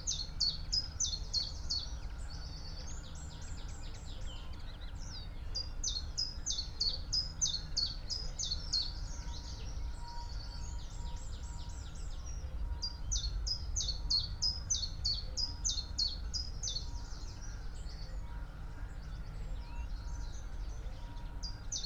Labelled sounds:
Eurasian Blackcap (Sylvia atricapilla)
- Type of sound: song